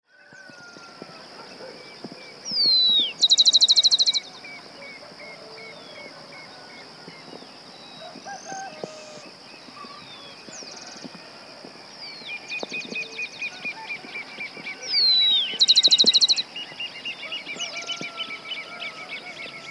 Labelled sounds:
Rufous-collared Sparrow (Zonotrichia capensis)
- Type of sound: song
- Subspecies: costaricensis
- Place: Hoya de Loja - Quebrada Violetas, Ecuador
- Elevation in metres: 2200
- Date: 2016-07-05 06:30